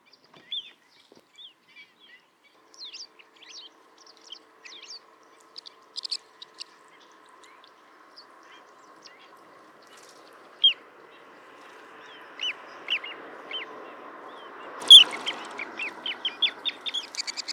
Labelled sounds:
Little Ringed Plover (Charadrius dubius)
- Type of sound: alarm call, call, flight call, various calls
- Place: Saint-Laurent-d'Aigouze, Gard, Occitanie, France
- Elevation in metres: 0
- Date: 2017-07-30 06:30